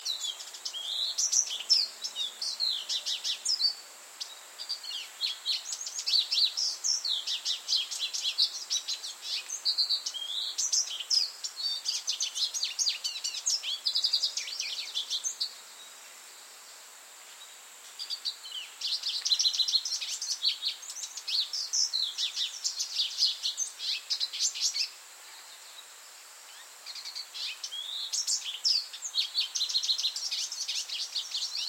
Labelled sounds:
Lesser Goldfinch (Spinus psaltria)
- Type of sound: song
- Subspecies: hesperophilus
- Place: Hassayampa River Preserve, Maricopa, Arizona, United States
- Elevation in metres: 600
- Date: 2013-04-07 11:20
- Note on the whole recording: A different bird than in XC144120. This one seems to have a smaller repertoire, repeating phrases more often (especially of House Sparrow and House Finch), and also to be a less-practiced mimic. Species I was able to pick out were: BCHU, AUWA, WEWP, BUSH, BEWR, VERD, BLGR?, HUVI, HOSP, flicker sp., HOFI, titmouse sp., AMRO, WCSP?, CANW, LUWA, CRTH, WESJ, AMKE, WEME, VGSW, OCWA?, RCSP ROWR, BEWR, LBWO. One sequence was repeated 3x in this cut: after every Audubon's Warbler would be Western Wood-Pewee, Bushtit, Bewick's Wren, Verdin